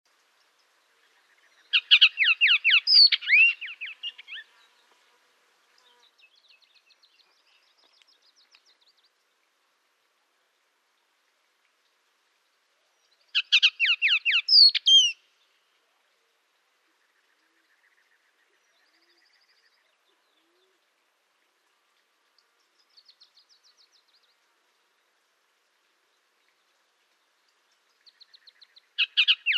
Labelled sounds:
Bullock's Oriole (Icterus bullockii)
- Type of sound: song
- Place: Portal, Arizona, United States
- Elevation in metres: 1400
- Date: 2015-05-29 12:55